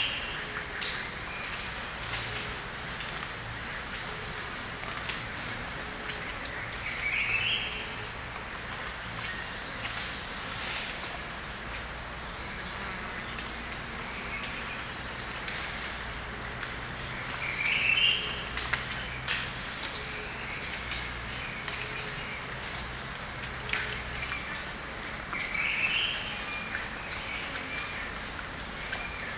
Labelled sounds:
Black-crested Bulbul (Rubigula flaviventris)
- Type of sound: song